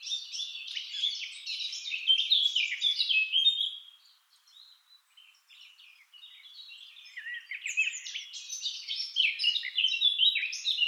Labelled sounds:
Eurasian Blackcap (Sylvia atricapilla)
- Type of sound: song